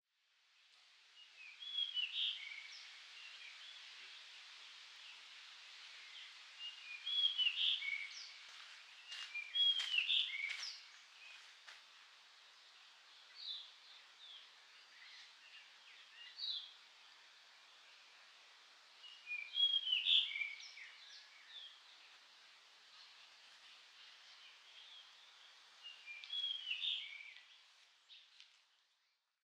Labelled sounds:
Cape Rock Thrush (Monticola rupestris)
- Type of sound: song
- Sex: male
- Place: Overstrand Local Municipality (near Betty's Bay), Overberg District Municipality, Western Cape, South Africa
- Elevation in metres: 60
- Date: 2022-12-02 12:02